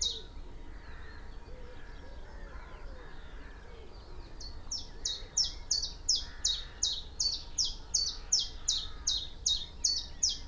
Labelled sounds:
Carrion Crow (Corvus corone)